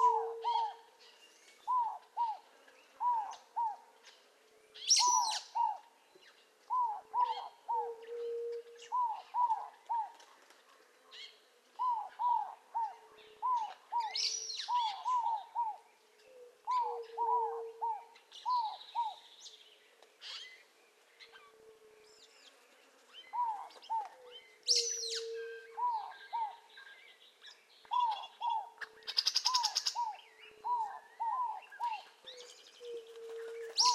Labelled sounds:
Inca Dove (Columbina inca)